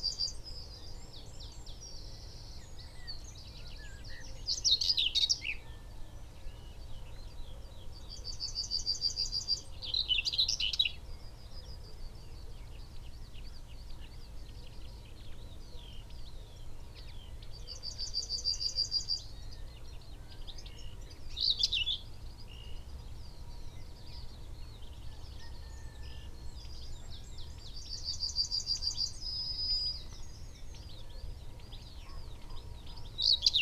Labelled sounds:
Common Chiffchaff (Phylloscopus collybita)